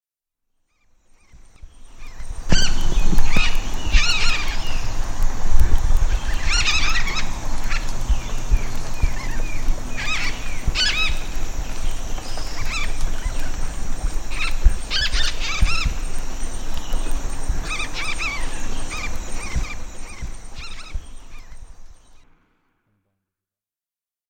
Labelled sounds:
Red-bellied Macaw (Orthopsittaca manilatus)
- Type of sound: flight call
- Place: Presidente Figueiredo, Amazonas, Brazil
- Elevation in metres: 50
- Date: 2010-07-23 07:40